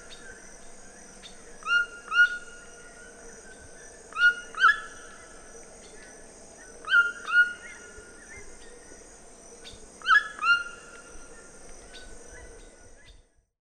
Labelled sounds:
White-throated Toucan (Ramphastos tucanus)
- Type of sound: song